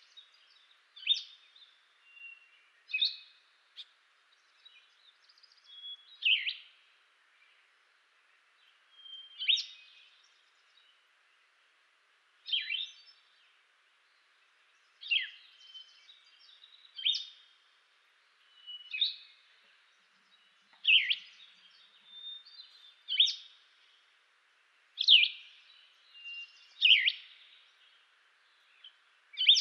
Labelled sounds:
Plumbeous Vireo (Vireo plumbeus)
- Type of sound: song